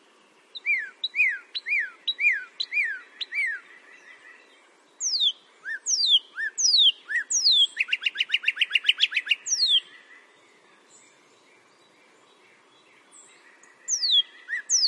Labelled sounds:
Northern Cardinal (Cardinalis cardinalis)
- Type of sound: song